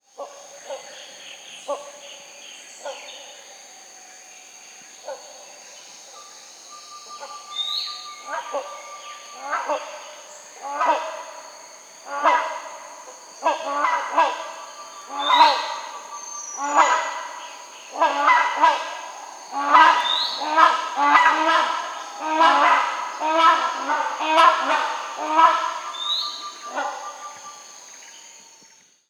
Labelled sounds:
Rhinoceros Hornbill (Buceros rhinoceros)
- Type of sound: call
- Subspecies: rhinoceros
- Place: Jenut Muda, Taman Negara Pahang, Malaysia
- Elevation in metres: 80
- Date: 2023-08-29 09:30